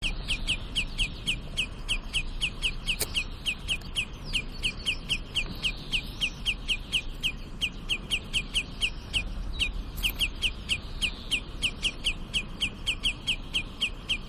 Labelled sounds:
Common Redshank (Tringa totanus)
- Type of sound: alarm call
- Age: adult
- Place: Úherce, Plzeň-North District, Plzeňský kraj, Czech Republic
- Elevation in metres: 340
- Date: 2017-06-18 21:00